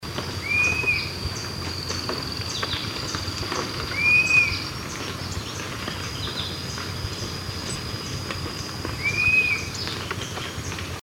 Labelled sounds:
Dusky-capped Flycatcher (Myiarchus tuberculifer)
- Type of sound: call
- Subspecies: atriceps
- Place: El Oro: Reserva Buenaventura 9 km WNW Piñas, Ecuador
- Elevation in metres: 900
- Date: 1991-01-31 07:20